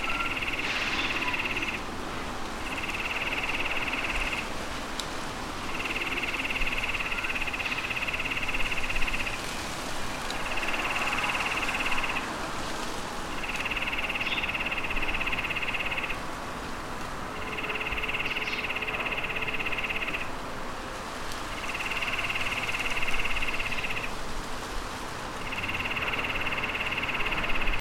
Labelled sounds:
Red-breasted Nuthatch (Sitta canadensis)
- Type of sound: near nest site Recorded on a Marantz PMD661 recorder using a Sennheiser ME66 microphone. playback-used:no